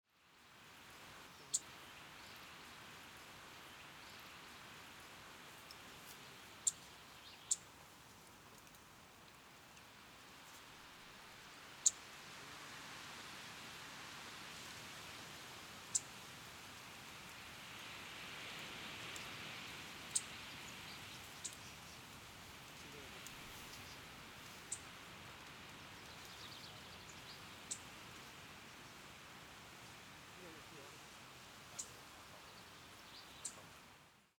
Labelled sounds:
Black-and-white Warbler (Mniotilta varia)
- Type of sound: call
- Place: Alt Penedès (near Sant Joan de Mediona), Barcelona, Catalunya, Spain
- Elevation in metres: 440
- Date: 2022-04-02 08:30